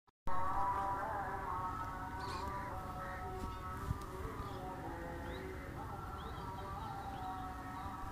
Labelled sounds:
Rose-ringed Parakeet (Psittacula krameri)
- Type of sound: flight call
- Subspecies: manillensis
- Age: adult
- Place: Palaiyoothu, Trincomalee, Eastern Province, Sri Lanka
- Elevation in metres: 20
- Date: 2021-06-18 18:20
- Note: Flight call in late evening 3 species: Rose-ringed Parakeet 0:02 Loten's Sunbird 0:05, 0:07 Yellow-billed Babbler 0:06 Parakeet's behaviour: normal flight with two-note, honking-screech flight call